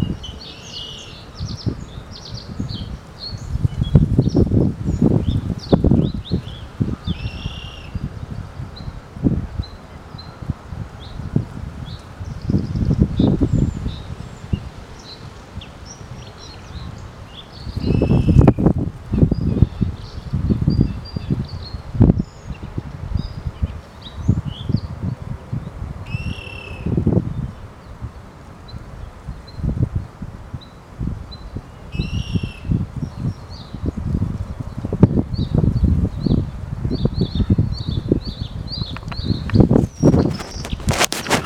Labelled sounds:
Bluethroat (Luscinia svecica)